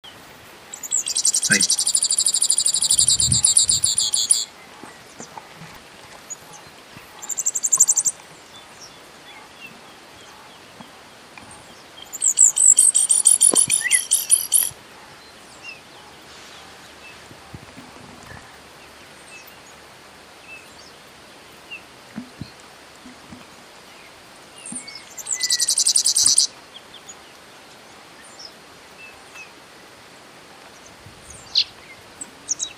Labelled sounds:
Grassland Yellow Finch (Sicalis luteola)
- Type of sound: song
- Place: Cristalina, Goiás, Brazil
- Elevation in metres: 1200
- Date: 2018-02-01 06:24